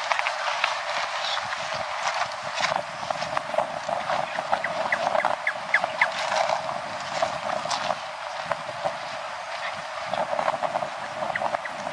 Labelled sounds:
Sandy Gallito (Teledromas fuscus)
- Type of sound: song